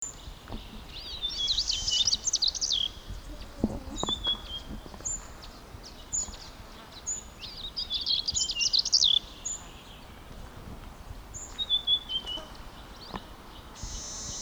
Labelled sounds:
Cape Grassbird (Sphenoeacus afer)
- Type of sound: call
- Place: Blouberg gravel rd, haenertsburg, Limpopo, South Africa
- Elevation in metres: 1400
- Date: 2021-02-25 13:00